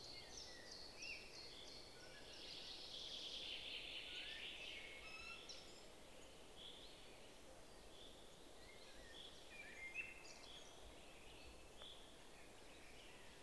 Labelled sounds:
Stock Dove (Columba oenas)
- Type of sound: song